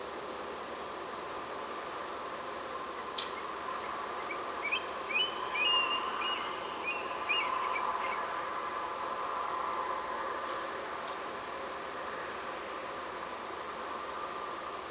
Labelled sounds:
Eurasian Stone-curlew (Burhinus oedicnemus)
- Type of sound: nocturnal flight call
- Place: Premià de Mar, Spain
- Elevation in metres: 0
- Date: 2021-03-25 01:30